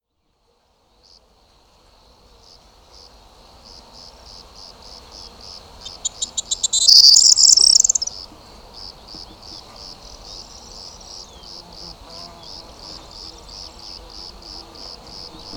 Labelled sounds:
Corn Bunting (Emberiza calandra)
- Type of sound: song
- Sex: male
- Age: adult
- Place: Paludi, Province of Cosenza, Calabria, Italy
- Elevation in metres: 320
- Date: 2022-04-25 17:51